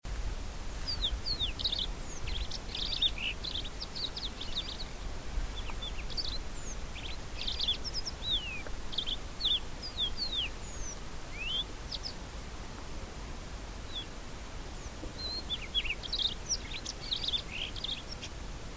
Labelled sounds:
White-throated Canary (Crithagra albogularis)
- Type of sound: song
- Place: Cradock, Stormberg District, Eastern Cape, South Africa
- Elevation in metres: 1100
- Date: 2016-04-30 10:30